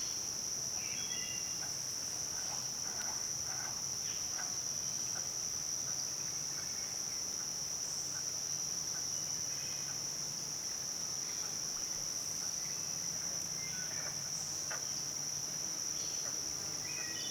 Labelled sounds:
Bronze Frog (Aquarana clamitans)
- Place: Marshall Township (near Wexford), Allegheny County, Pennsylvania, United States
- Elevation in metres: 380
- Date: 2011-08-06 08:00
- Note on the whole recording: Not modified. State Game Land No 203, but no exact coordinates. I am not familiar with amphibian vocalisations in North America, but possibly Aquarana clamitans, thanks for the ID tip to Daniel Parker